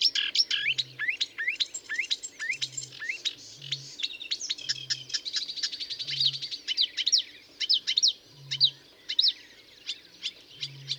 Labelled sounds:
Marsh Warbler (Acrocephalus palustris)
- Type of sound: song